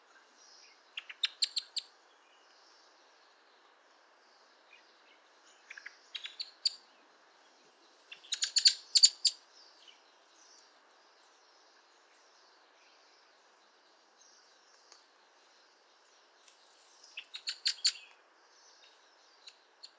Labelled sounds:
Chinese Blackbird (Turdus mandarinus)
- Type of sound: alarm call
- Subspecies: mandarinus
- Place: Pak Sha O, Sai Kung District, New Territories, Hong Kong, China
- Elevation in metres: 70
- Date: 2019-12-07 08:30